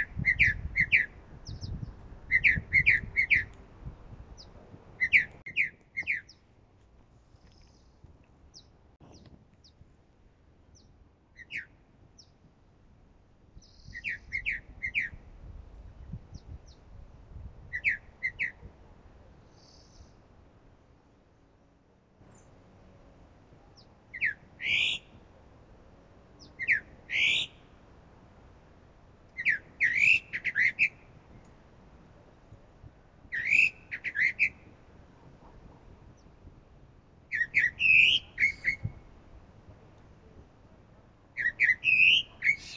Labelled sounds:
Tropical Mockingbird (Mimus gilvus)
- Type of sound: song